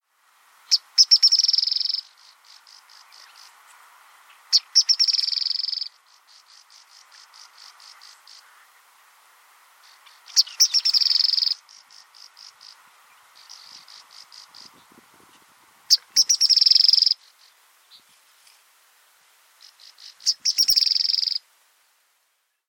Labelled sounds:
Namaqua Warbler (Phragmacia substriata)
- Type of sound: song
- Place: Karoo Gariep Nature Reserve, Hanover, Northern Cape, South Africa
- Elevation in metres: 1300
- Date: 2020-10-16 16:23
- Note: Calling from a reedbed next to a dam. Background species is hybrid Karoo/Black-chested Prinia